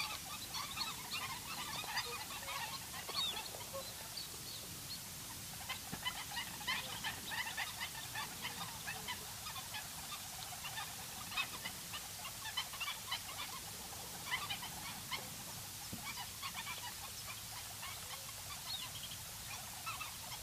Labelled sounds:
Black-winged Stilt (Himantopus himantopus)
- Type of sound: call